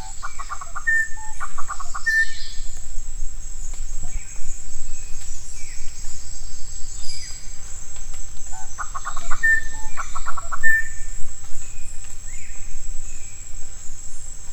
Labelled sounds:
Song Wren (Cyphorhinus phaeocephalus)
- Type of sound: song